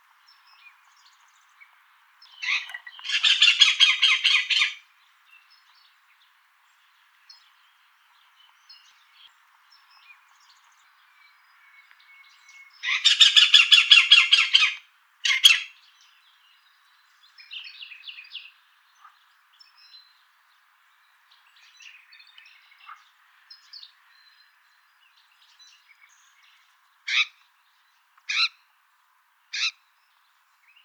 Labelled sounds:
Great Spotted Cuckoo (Clamator glandarius)
- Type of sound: call
- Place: Grosseto, Provincia di Grosseto, Toscana, Italy
- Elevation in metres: 0
- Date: 2015-04-18 11:00